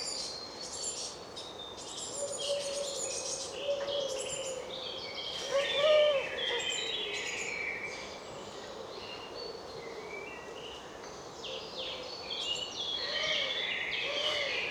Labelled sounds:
Eurasian Collared Dove (Streptopelia decaocto)